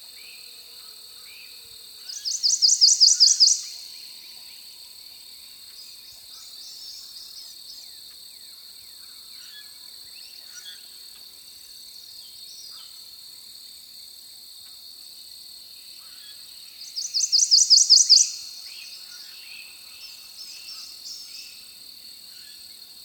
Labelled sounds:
Prothonotary Warbler (Protonotaria citrea)
- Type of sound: song